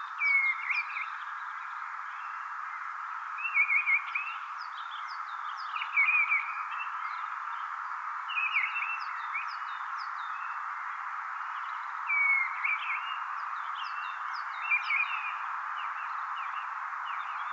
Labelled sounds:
Mistle Thrush (Turdus viscivorus)